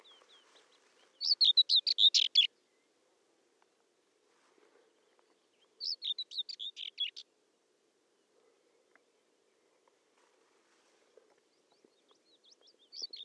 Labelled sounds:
Common Whitethroat (Curruca communis)
- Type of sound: imitation, song, mimicry/imitation
- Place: Lough Boora, County Offaly, Ireland
- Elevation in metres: 50
- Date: 2022-05-28 07:30